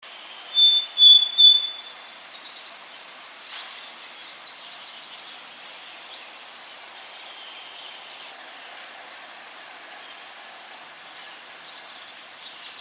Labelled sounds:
Song Sparrow (Melospiza melodia)
- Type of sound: song
- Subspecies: melodia
- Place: Decatur, Atlanta, Georgia, United States
- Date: 2009-06-12 09:00